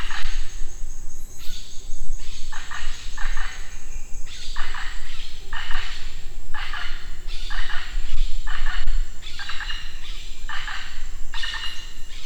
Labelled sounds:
Southern Mealy Amazon (Amazona farinosa)
- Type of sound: song